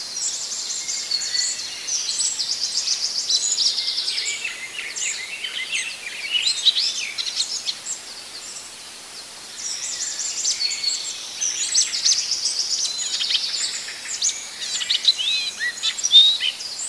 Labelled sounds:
Icterine Warbler (Hippolais icterina)